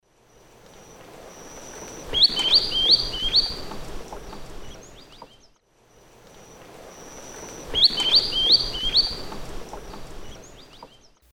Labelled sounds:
Spotted Sandpiper (Actitis macularius)
- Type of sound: call
- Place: Guayas: Laguna El Canclón, Ecuador
- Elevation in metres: 0